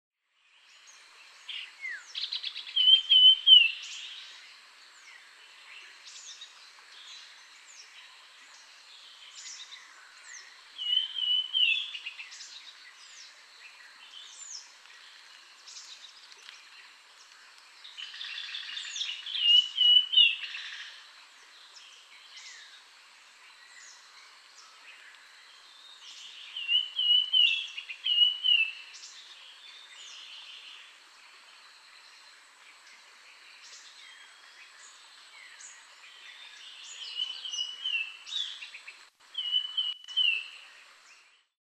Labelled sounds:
Common Iora (Aegithina tiphia)
- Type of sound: song
- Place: Chinnar Wildlife Sanctuary--Chinnar, Tiruppur County, Tamil Nadu, India
- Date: 2017-04-16 8:00